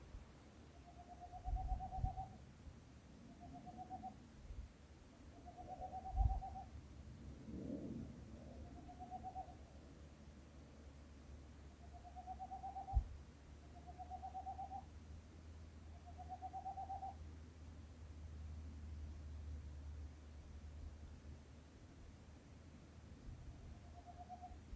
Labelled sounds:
Boreal Owl (Aegolius funereus)
- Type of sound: song
- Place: Gemeinde Thurn (near Gaimberg), Lienz, Tirol, Austria
- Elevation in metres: 1600
- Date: 2023-03-23 20:00